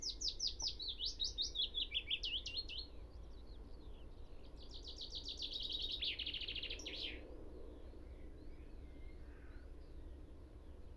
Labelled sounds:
Willow Warbler (Phylloscopus trochilus)
- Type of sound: song
- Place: Ryedale District (near West Lutton), North Yorkshire, England, United Kingdom
- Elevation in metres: 100
- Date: 2017-06-02 06:54